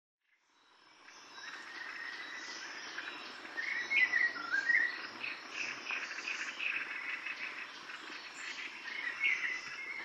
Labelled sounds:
Chorister Robin-Chat (Cossypha dichroa)
- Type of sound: song
- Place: Oribi gorge, Kwazulu-Natal, South Africa
- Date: 2014-10-31 08:00